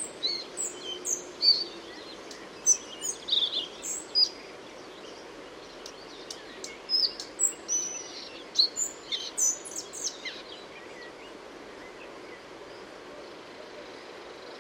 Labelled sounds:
Collared Flycatcher (Ficedula albicollis)
- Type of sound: song